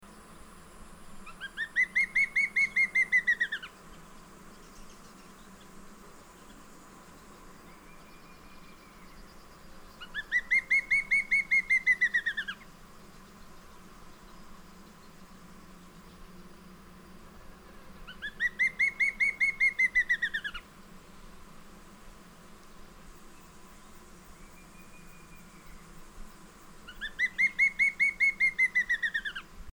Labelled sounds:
Spot-breasted Antvireo (Dysithamnus stictothorax)
- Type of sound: song
- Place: Santos, São Paulo, Brazil
- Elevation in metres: 100
- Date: 2015-01-12 09:00